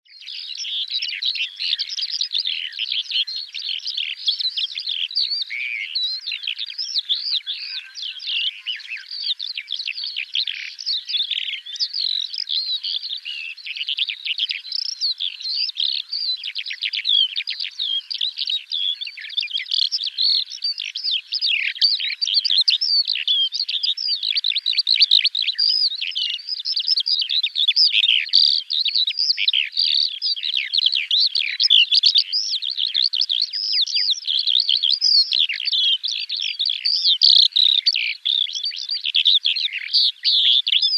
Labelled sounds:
Eurasian Skylark (Alauda arvensis)
- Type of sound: song
- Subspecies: arvensis
- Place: Masovian Voivodeship, Poland
- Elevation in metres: 110
- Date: 2019-03-17 15:00
- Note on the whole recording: about 5 males in the "view"